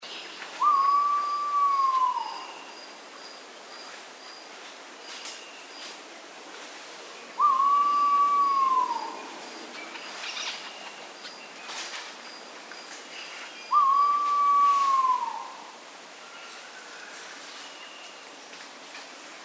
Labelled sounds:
Pheasant Pigeon (Otidiphaps nobilis)
- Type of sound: song
- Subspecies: cervicalis
- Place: Varirata National Park, National Capital District, Papua New Guinea
- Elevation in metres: 780
- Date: 2007-07-02 12:45